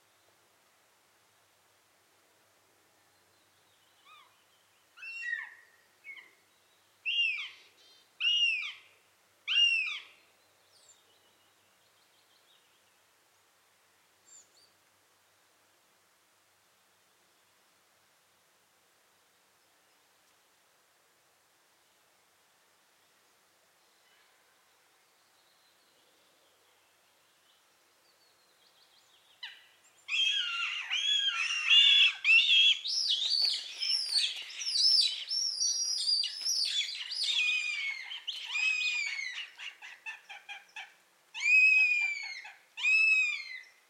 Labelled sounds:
Northern Goshawk (Accipiter gentilis)
- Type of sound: call